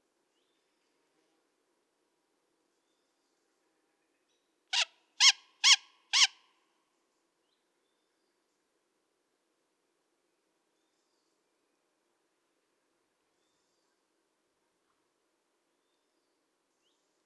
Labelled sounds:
Great Grey Owl (Strix nebulosa)
- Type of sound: begging call